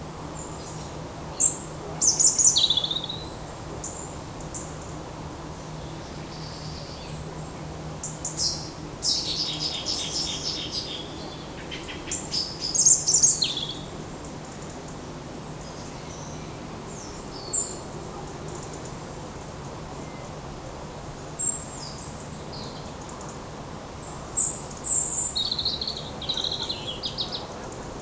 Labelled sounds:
European Robin (Erithacus rubecula)
- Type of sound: call, song
- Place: Vila Nova de Cacela (near Tavira), Vila Real de Santo António, Faro, Portugal
- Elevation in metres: 0
- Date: 2018-11-30 17:20